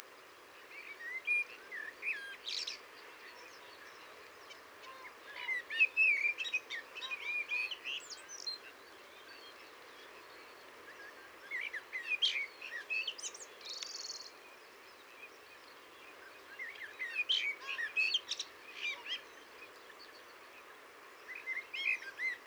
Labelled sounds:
Common Blackbird (Turdus merula)
- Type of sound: call, song
- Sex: male
- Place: Tacumshin Lake (East End), County Wexford, Ireland
- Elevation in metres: 0
- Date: 2024-03-16 07:00
- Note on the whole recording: Dawn prolonged